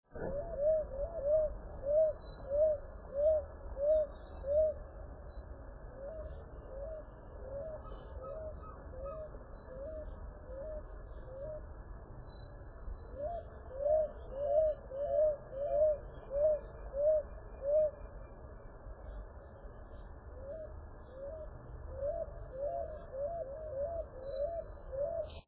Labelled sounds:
Picui Ground Dove (Columbina picui)
- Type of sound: song
- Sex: female, male
- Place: Parque Nacional El Palmar, Colón, Entre Ríos, Argentina
- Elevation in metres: 30
- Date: 1984-10-24 12:00
- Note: Songs of several Picui doves, mostly singing from low trees in the camping area